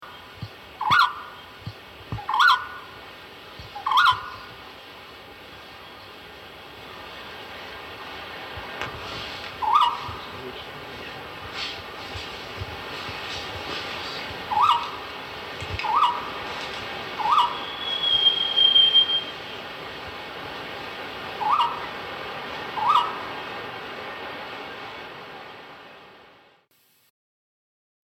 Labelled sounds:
Necklaced Barbet (Psilopogon auricularis)
- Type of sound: song
- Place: Mount Lang Bian, Vietnam
- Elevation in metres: 2500